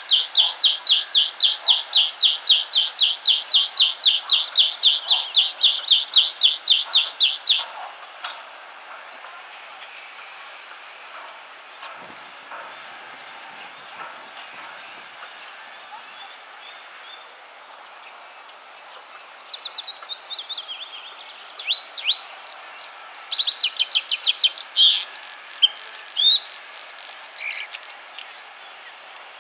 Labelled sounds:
Bluethroat (Luscinia svecica)
- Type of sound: song